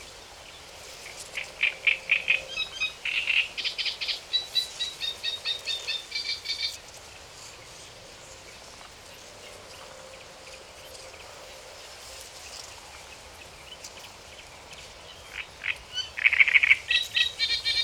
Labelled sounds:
Great Reed Warbler (Acrocephalus arundinaceus)
- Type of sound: song
- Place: Alter Flugplatz in Frankfurt-Bonames (near Frankfurt am Main), Darmstadt, Hessen, Germany
- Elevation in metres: 100
- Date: 2020-06-07 09:00